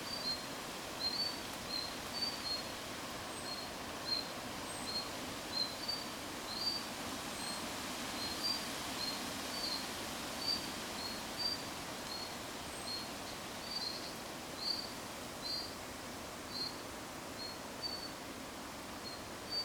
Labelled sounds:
Thrush Nightingale (Luscinia luscinia)
- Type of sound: call